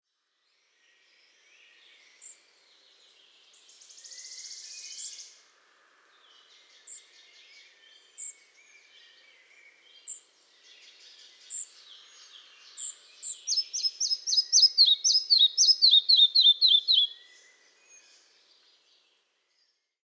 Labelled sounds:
Red-breasted Flycatcher (Ficedula parva)
- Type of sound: song
- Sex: male
- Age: adult
- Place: Borgholm Municipality, Kalmar County, Sweden
- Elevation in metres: 0
- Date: 2022-05-23 17:00